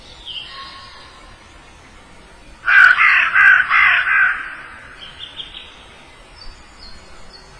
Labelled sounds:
Carrion Crow (Corvus corone)
- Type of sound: dawn song
- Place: Cadzand, Sluis, Zeeland, Netherlands
- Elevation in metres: 0
- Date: 2014-03-02 06:00
- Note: Habitat: large deciduous still leafless trees in rural area in s-w corner of Zeeuws-Vlaanderen, The Netherlands. Canal nearby. Part of dawn chorus. Thanks to Martin Billard for help with ID !